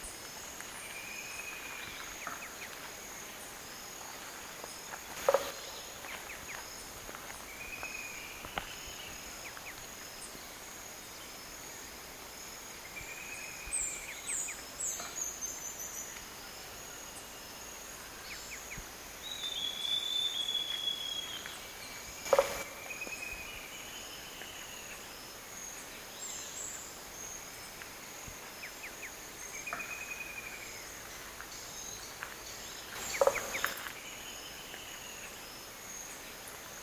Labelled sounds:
Red-necked Woodpecker (Campephilus rubricollis)
- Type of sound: drumming